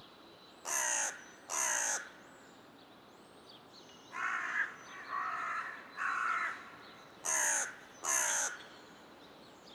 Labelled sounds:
Hooded Crow (Corvus cornix)
- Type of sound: call
- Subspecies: cornix
- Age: adult
- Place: Berlin-Kreuzberg, Mariannenplatz, Germany
- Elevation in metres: 40
- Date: 2024-04-09 06:23
- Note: Two Hooded crows (Corvus cornix) communicate. Urban park enviroment with maple, poplar, basswood and plane trees, and also some bushes and lawns. Zoom H1essential; Gain: 20 dB; NR: -12 dB; HPF: Yes; LPF: No; SNR-Quality: B (36 dB ISO /ITU). Weather: 14° C, windstill, hazy sky